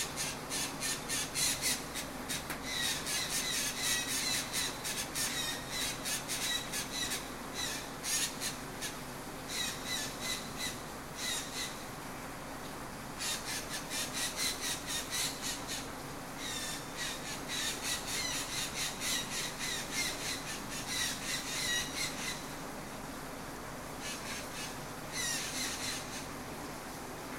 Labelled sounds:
Bushy-crested Jay (Cyanocorax melanocyaneus)
- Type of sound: call